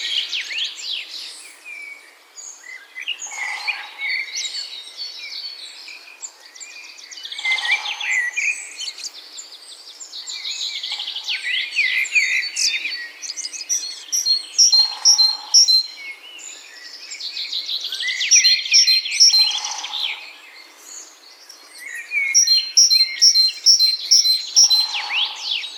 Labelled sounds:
Great Tit (Parus major)